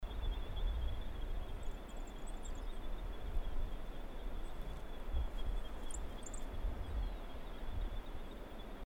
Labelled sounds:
Santa Marta Wren (Troglodytes monticola)
- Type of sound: call
- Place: Laguna #2, Complejo de Lagunas de Sevilla, Sierra Nevada de Santa Marta, Ciénaga, Magdalena, Colombia
- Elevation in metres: 3600
- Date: 2015-12-11 15:00
- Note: A couple responding to playback in patches of elfin forest with Libanothamnus sp., several other Asteracea, and grasses. December 2015 expedition to the highlands of the Sierra Nevada de Santa Marta to look for Blue-bearded Helmetcrest (Oxypogon cyanolaemus) My expedition photos clicking HERE Sebastian's expedition photos clicking HERE